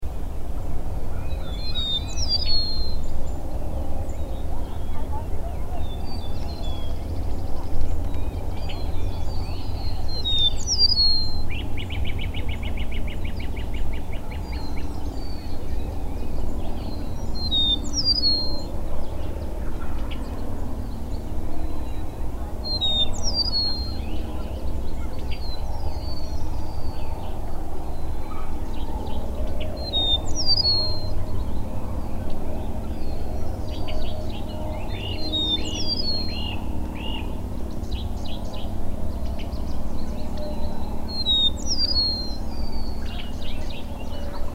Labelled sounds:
Eastern Meadowlark (Sturnella magna)
- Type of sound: song
- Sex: male
- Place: Konza Prairie Nature Preserve, Riley County, Kansas, United States
- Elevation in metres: 320
- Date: 2017-05-12 06:21
- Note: Natural song from bird in tallgrass prairie uphill from the trail. Signal amplified several dB